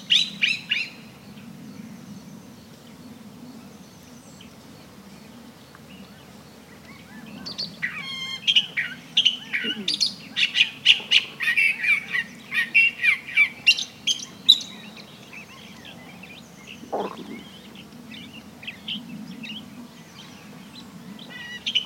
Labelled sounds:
California Thrasher (Toxostoma redivivum)
- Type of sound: song